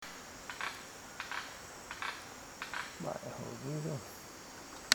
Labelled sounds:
Yellow-eared Toucanet (Selenidera spectabilis)
- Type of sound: call
- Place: Pico Dama, Gracias a Dios Department, Honduras
- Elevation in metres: 280
- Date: 2016-09-25 07:00